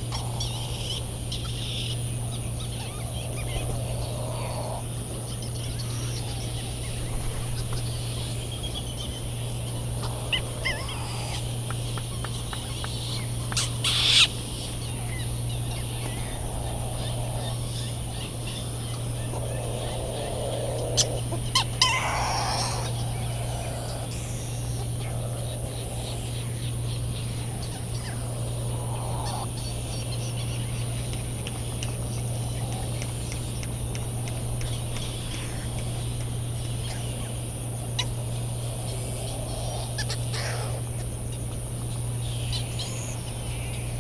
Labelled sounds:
Bonin Petrel (Pterodroma hypoleuca)